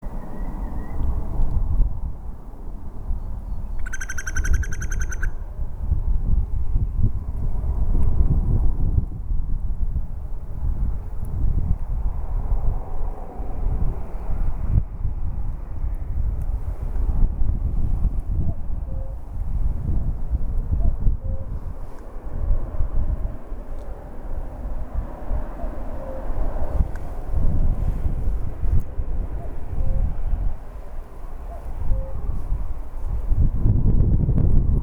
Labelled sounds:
Common Cuckoo (Cuculus canorus)
- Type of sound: call
- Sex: female
- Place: Surgutsky District, Khanty-Mansiyskiy avtonomnyy okrug, Russian Federation
- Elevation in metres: 80
- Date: 2018-06-02 10:30